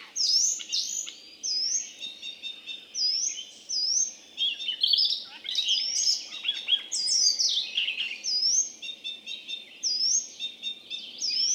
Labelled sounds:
Siberian Rubythroat (Calliope calliope)
- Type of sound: song